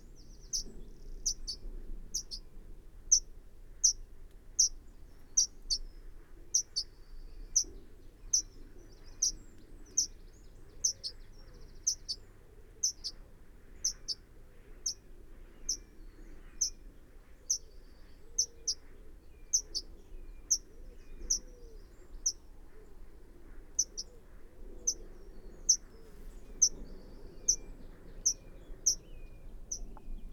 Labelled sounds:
Yellowhammer (Emberiza citrinella)
- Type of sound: call